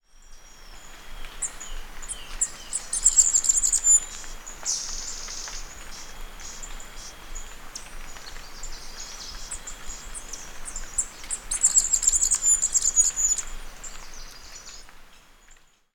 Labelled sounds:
Tourmaline Sunangel (Heliangelus exortis)
- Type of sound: song
- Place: La Mesenia, Colombia
- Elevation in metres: 2600